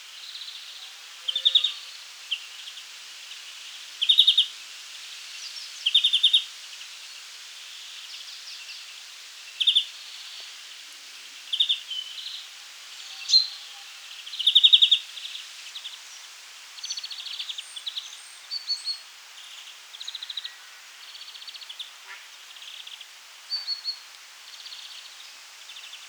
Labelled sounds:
European Greenfinch (Chloris chloris)